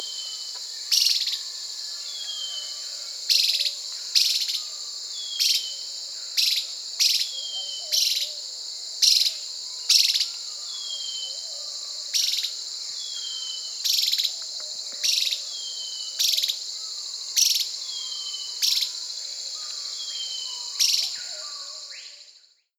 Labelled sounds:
Slate-colored Antbird (Myrmelastes schistaceus)
- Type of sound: call
- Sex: male
- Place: Reserva Natural Palmarí, Rio Javarí, AM, Brazil
- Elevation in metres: 80
- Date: 2018-08-25 09:30